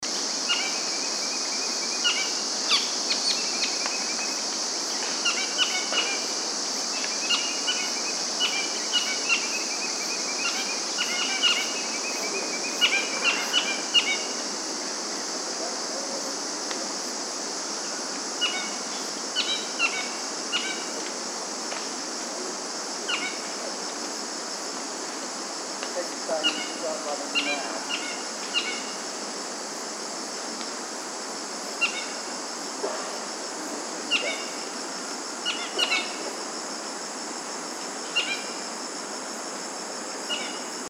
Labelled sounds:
Metallic Starling (Aplonis metallica)
- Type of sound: call
- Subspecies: metallica
- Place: north of Weda Resort, Central Halmahera, North Maluku (approx location), Indonesia
- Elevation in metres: 120
- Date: 2014-08-25 15:37
- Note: Large group foraging in tall trees, edge of rain forest